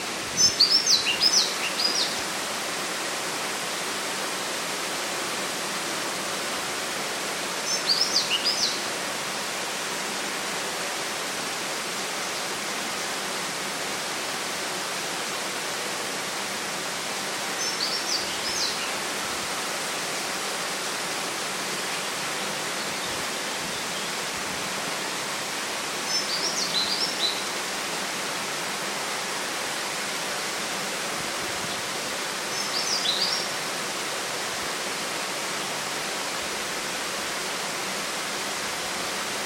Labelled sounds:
Cinereous Tit (Parus cinereus)
- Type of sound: song
- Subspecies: stupae
- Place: Lonavla, Pune, Maharashtra, India
- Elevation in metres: 600
- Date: 2011-08-06 17:15